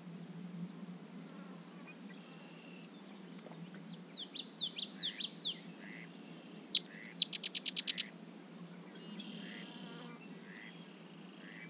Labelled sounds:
Sedge Wren (Cistothorus stellaris)
- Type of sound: song